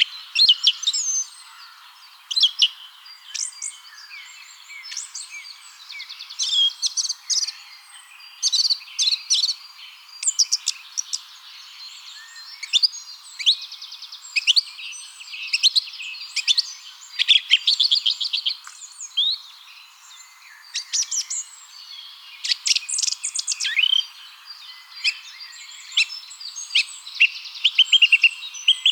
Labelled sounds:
Song Thrush (Turdus philomelos)
- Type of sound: song